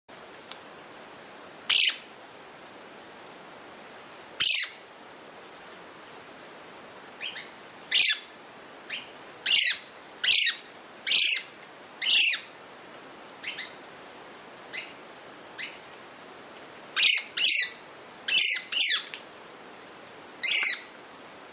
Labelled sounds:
Black-capped Foliage-gleaner (Philydor atricapillus)
- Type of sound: call
- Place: Paranaguá, Paranaguá, Parana, Brazil
- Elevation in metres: 10
- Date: 2011-06-24 08:00